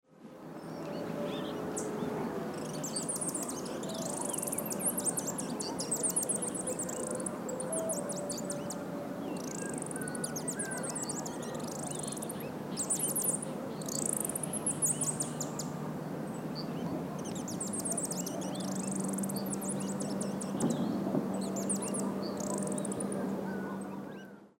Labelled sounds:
Rainbow Starfrontlet (Coeligena iris)
- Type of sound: flight call
- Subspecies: iris
- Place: Parque Universitario (PUEAR), Universidad Nacional de Loja, Loja, Ecuador
- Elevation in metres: 2300
- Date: 2014-11-01 06:15
- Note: Three birds sing to fight in flight